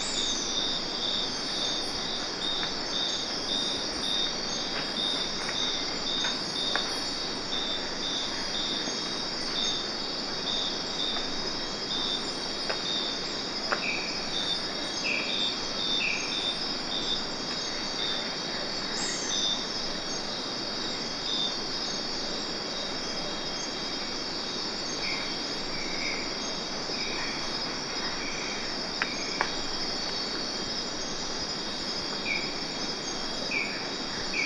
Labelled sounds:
Fearful Owl (Asio solomonensis)
- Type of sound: begging call, call, adult and fully fledged immature
- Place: Isabel Island - 500m sw of Tiratonga village, Solomon Islands
- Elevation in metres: 550
- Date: 2015-09-22 19:42